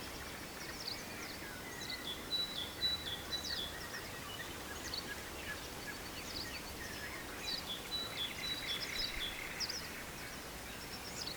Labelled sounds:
Great Tit (Parus major)
- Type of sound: song